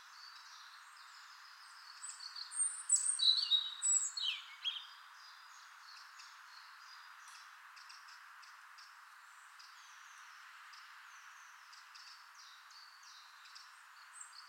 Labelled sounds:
European Robin (Erithacus rubecula)
- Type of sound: song